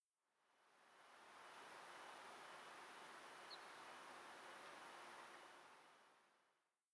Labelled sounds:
Ortolan Bunting (Emberiza hortulana)
- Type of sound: nocturnal flight call
- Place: Poznań, Poznań, wielkopolskie, Poland
- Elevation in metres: 90
- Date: 2019-09-08 03:19
- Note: High Pass Filter (12dB/1000Hz)